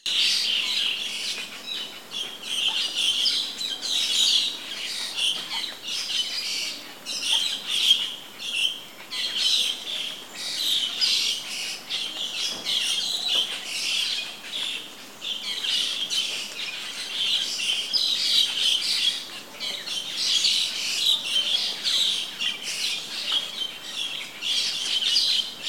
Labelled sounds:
Asian Glossy Starling (Aplonis panayensis)
- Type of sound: call
- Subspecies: strigata
- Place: Lodge area. Taman Negara, Pahang, Malaysia
- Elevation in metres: 100
- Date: 2019-10-22 14:30
- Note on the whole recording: Large group foraging in a fruiting tree